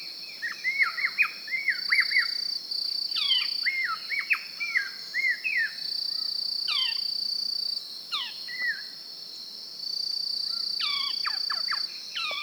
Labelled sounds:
Moustached Wren (Pheugopedius genibarbis)
- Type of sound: song